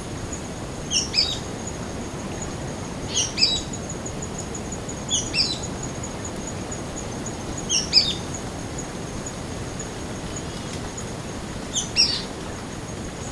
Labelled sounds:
Sooty-fronted Spinetail (Synallaxis frontalis)
- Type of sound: song